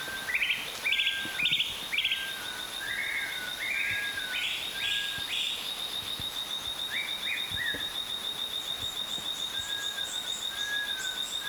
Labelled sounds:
Barred Long-tailed Cuckoo (Cercococcyx montanus)
- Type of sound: song
- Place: Nyumbanitu, Udzungwa Mts, Iringa Region, Tanzania
- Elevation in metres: 1660
- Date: 2012-12-08
- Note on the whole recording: Three birds seems to be involved in this song competition